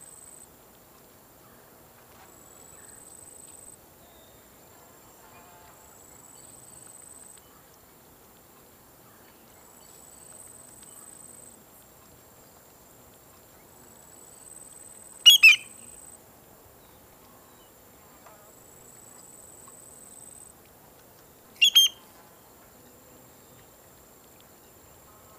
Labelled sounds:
Greater Yellowlegs (Tringa melanoleuca)
- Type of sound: call